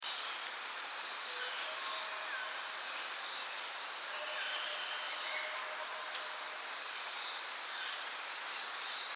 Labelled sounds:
Blue-throated Sapphire (Chlorestes eliciae)
- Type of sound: song
- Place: Puntarenas, Costa Rica
- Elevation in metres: 260
- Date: 2012-08-18 08:30